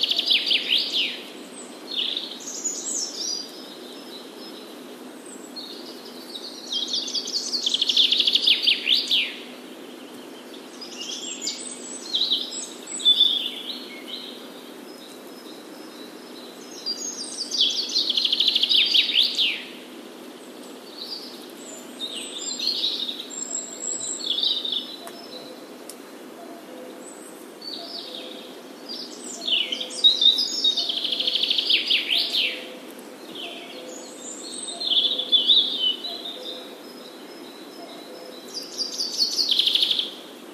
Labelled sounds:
European Robin (Erithacus rubecula)
- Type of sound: song